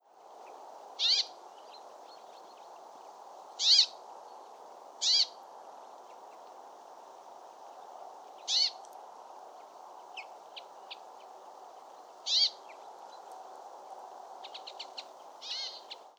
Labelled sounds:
Brambling (Fringilla montifringilla)
- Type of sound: call
- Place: Ekmans, Umeå, Västerbottens län, Sweden
- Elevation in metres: 10
- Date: 2019-09-20 13:00